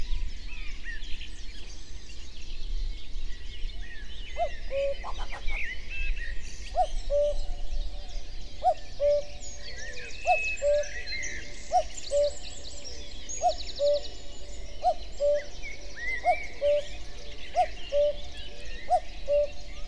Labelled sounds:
Common Cuckoo (Cuculus canorus)
- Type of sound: song
- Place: Bishops Wood, near Chipnall, Shropshire/Staffordshire, England, United Kingdom
- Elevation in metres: 140
- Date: 2021-05-03 05:00